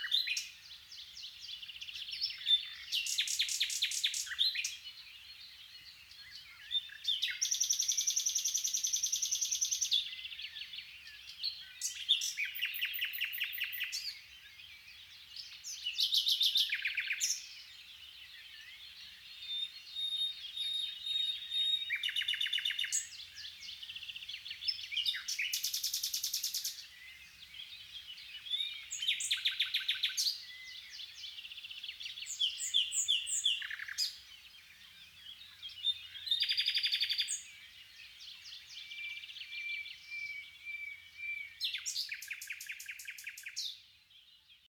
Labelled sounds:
Common Nightingale (Luscinia megarhynchos)
- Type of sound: song